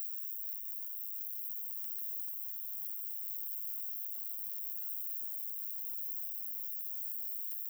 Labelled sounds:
Roesel’s Bush-cricket (Roeseliana roeselii)
- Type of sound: calling song
- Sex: male
- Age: adult
- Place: Grand Est, Vosges, Épinal, Plombières-les-Bains, France
- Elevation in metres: 526
- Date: 2022-07-24